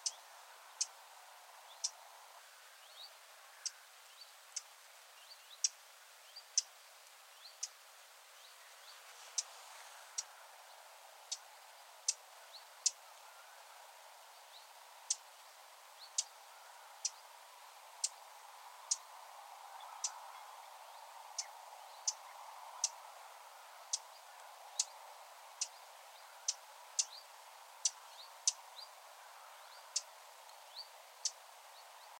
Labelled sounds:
Lesser Whitethroat (Curruca curruca)
- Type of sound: call